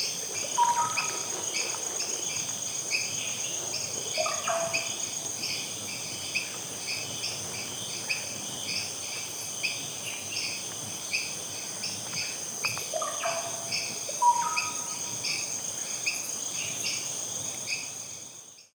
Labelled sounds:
Russet-backed Oropendola (Psarocolius angustifrons)